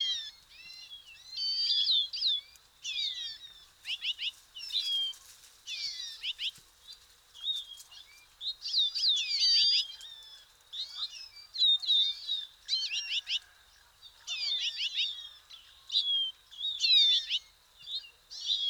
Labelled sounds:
Lesser Goldfinch (Spinus psaltria)
- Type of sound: call
- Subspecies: psaltria
- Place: San Agustín Etla, Oaxaca, Mexico
- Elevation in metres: 1800
- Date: 2020-08-13 09:30